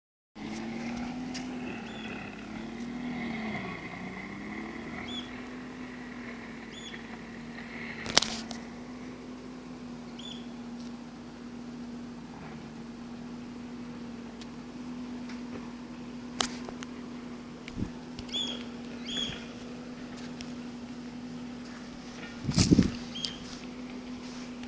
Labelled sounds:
Eurasian Oystercatcher (Haematopus ostralegus)
- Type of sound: flight call
- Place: Dosolo, Provincia di Mantova, Lombardia, Italy
- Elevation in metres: 20
- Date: 2016-09-08 18:00